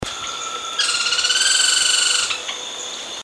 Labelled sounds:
Sepia-capped Flycatcher (Leptopogon amaurocephalus)
- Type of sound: song
- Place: Boraceia Biological Station, SP state, Brazil
- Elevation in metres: 950
- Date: 1994-10-16 08:00